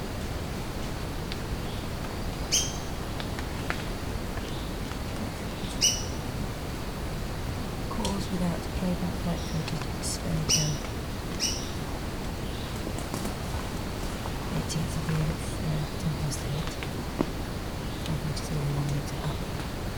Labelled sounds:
White-throated Spadebill (Platyrinchus mystaceus)
- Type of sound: call